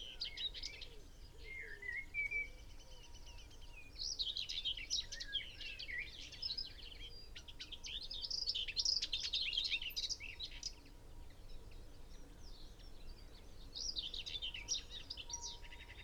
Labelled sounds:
Lesser Whitethroat (Curruca curruca)
- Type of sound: song